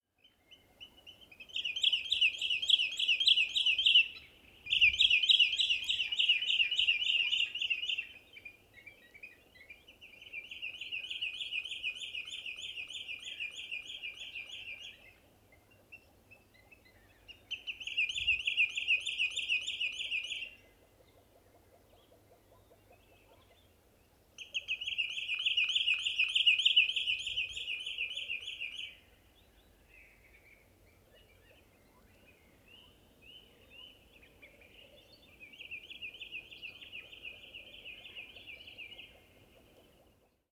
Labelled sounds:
Wood Sandpiper (Tringa glareola)
- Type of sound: song
- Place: Vithatten, Skellefteå, Västerbottens län, Sweden
- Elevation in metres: 320
- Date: 2019-05-21 00:30